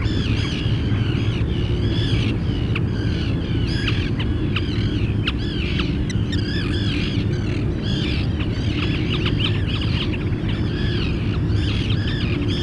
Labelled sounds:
Semipalmated Plover (Charadrius semipalmatus)
- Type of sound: call